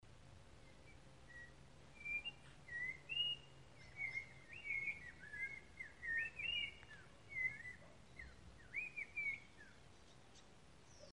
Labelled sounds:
Yellow-backed Oriole (Icterus chrysater)
- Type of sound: song
- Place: Chía, Cundinamarca Arte y Conservación preserve, Colombia
- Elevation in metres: 3000
- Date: 2018-02-15 16:30